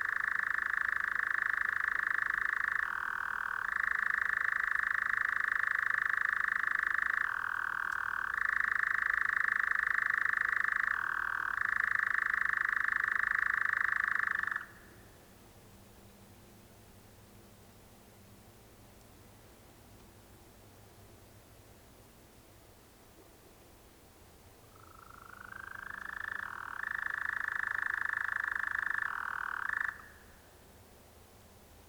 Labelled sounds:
European Nightjar (Caprimulgus europaeus)